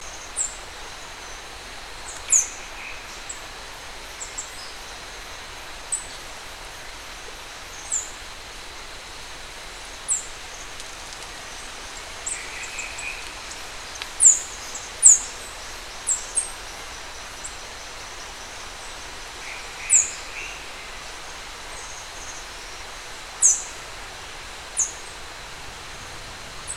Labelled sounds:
Gilt-edged Tanager (Tangara cyanoventris)
- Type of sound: call
- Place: Boa Nova humid area, Bahia, Brazil
- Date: 2004-02-04 17:00
- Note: ID certainty 100%. (Archiv. tape 307 side A track 23 seq. B)